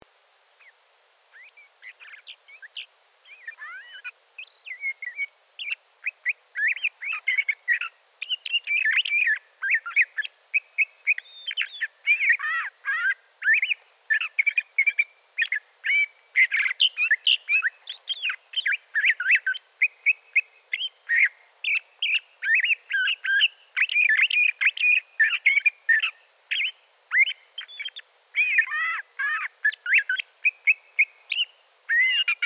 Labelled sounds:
LeConte's Thrasher (Toxostoma lecontei)
- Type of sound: song
- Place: Jawbone Canyon, Kern Co., California, United States
- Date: 2009-01-11 07:30